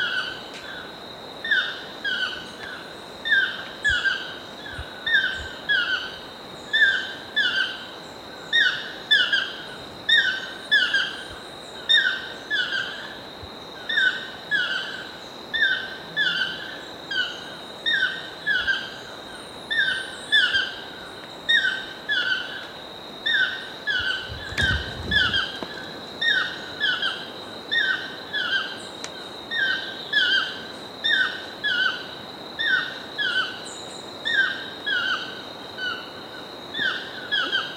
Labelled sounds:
Yellow-throated Toucan (Ramphastos ambiguus)
- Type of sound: song